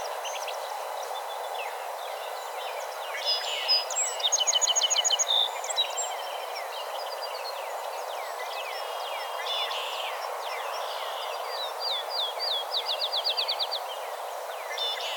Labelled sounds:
Field Sparrow (Spizella pusilla)
- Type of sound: song